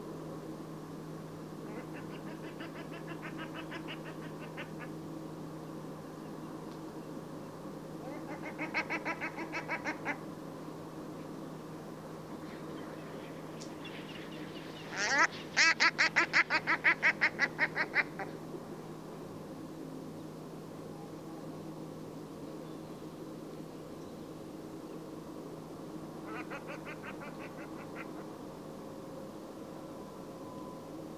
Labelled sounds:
Common Shelduck (Tadorna tadorna)
- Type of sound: nocturnal flight call
- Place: Great Britain (near Ulverston), Cumbria, England, United Kingdom
- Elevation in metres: 20
- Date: 2022-09-13 02:57
- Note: Recorded over urban area on parabolic mic